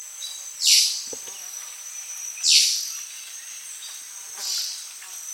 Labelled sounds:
Green-and-rufous Kingfisher (Chloroceryle inda)
- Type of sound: flight call
- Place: Montsinéry-Tonnegrande, Rivière des Cascades, French Guiana
- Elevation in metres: 10
- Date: 2018-12-16 10:00